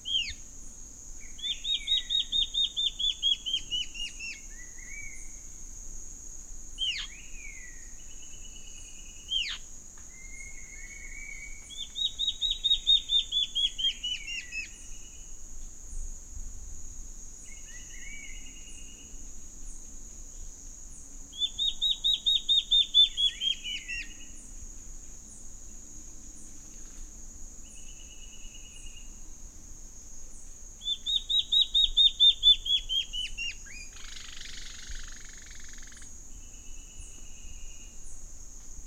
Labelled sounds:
Black-faced Antbird (Myrmoborus myotherinus)
- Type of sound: song